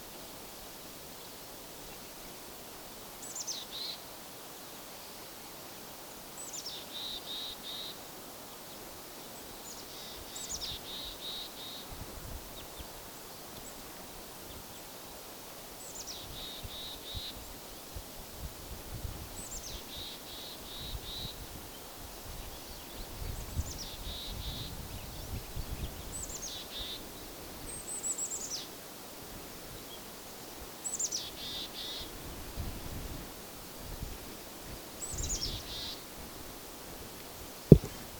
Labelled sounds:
Mountain Chickadee (Poecile gambeli)
- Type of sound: call
- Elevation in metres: 1600
- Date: 2017-03-10 16:25